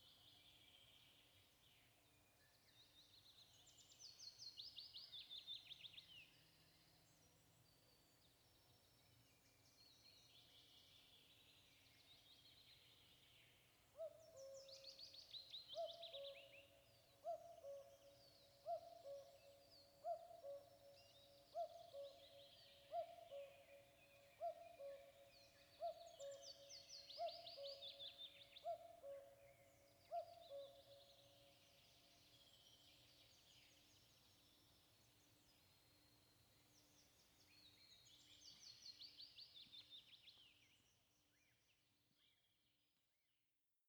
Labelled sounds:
Common Cuckoo (Cuculus canorus)
- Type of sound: song